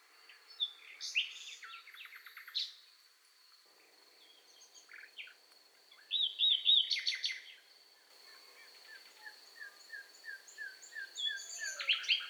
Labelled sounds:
Common Nightingale (Luscinia megarhynchos)